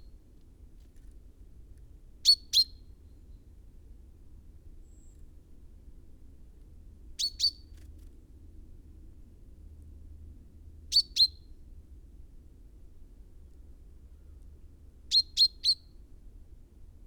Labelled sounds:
Common Chaffinch (Fringilla coelebs)
- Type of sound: call